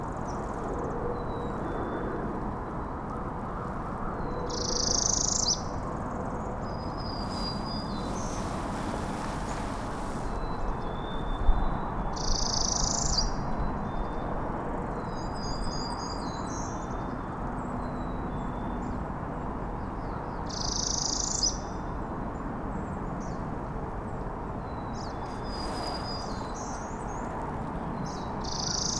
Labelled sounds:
Northern Parula (Setophaga americana)
- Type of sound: song
- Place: Halifax, Halifax Regional Municipality, Nova Scotia, Canada
- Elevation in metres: 70
- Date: 2015-05-24 08:30
- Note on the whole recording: Northern Parula singing spontaneously